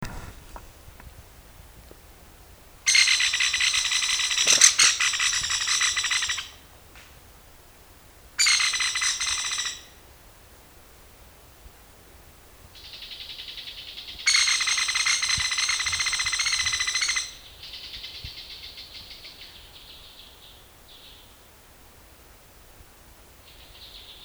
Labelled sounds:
Rufous-bellied Woodpecker (Dendrocopos hyperythrus)
- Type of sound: alarm call
- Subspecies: marshalli
- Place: Near Pangot, Uttarakhand, India
- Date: 2011-01-26